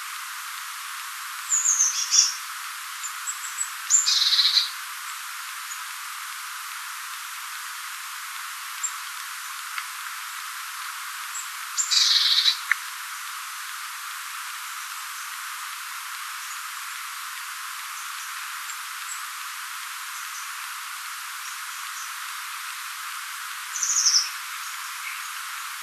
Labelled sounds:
Eurasian Blue Tit (Cyanistes caeruleus)
- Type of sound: call